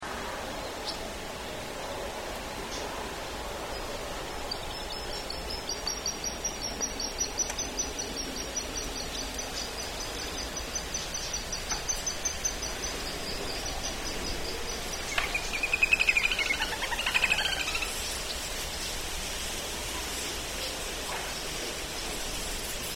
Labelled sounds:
Little Grebe (Tachybaptus ruficollis)
- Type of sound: call
- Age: adult, juvenile
- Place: Reserva Natural de Sebes, Flix, Ribera d'Ebre, Catalunya, Spain
- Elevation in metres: 60
- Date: 2021-08-19 10:00
- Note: Rainy